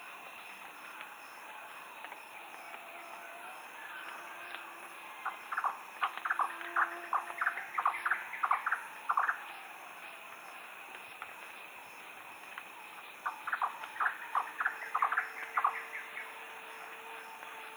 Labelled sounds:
Manu Antbird (Cercomacra manu)